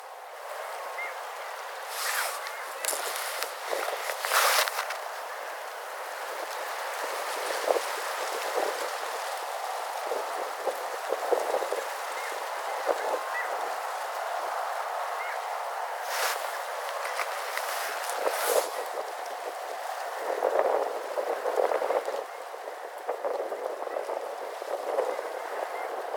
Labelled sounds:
Long-tailed Duck (Clangula hyemalis)
- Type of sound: song
- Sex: male
- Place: Sandy Hook, Monmouth Co., NJ, United States
- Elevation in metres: 0
- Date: 2021-01-15 07:30
- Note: Bay